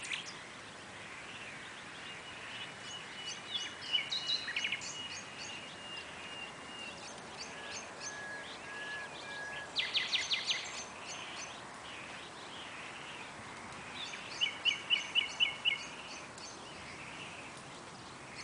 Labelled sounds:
Common Nightingale (Luscinia megarhynchos)
- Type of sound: song